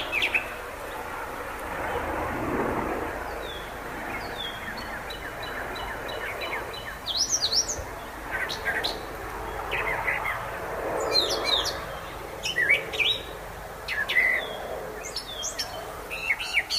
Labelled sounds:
Brown Thrasher (Toxostoma rufum)
- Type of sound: song